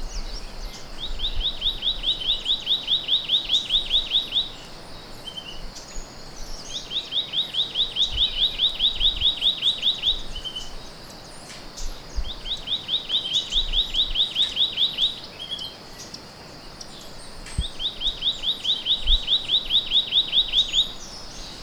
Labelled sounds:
Scrub Greenlet (Hylophilus flavipes)